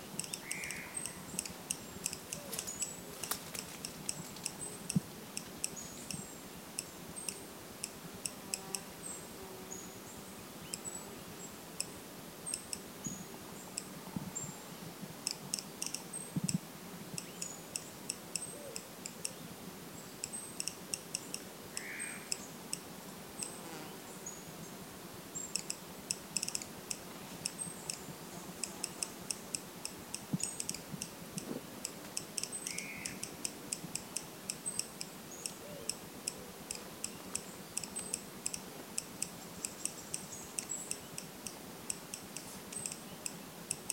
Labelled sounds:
Purple-throated Sunangel (Heliangelus viola)
- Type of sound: call